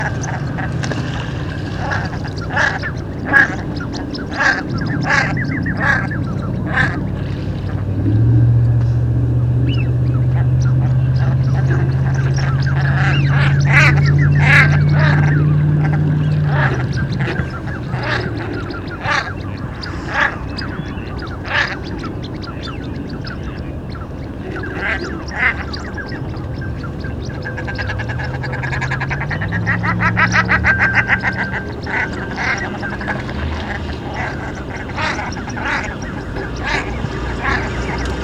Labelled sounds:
Common Shelduck (Tadorna tadorna)
- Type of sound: call
- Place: Kersbergsrak (near Lexmond), Vijfheerenlanden, Utrecht, Netherlands
- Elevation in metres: 0
- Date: 2021-02-19 10:15
- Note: These sounds came from a group of 8 individuals busy with courtship and fighting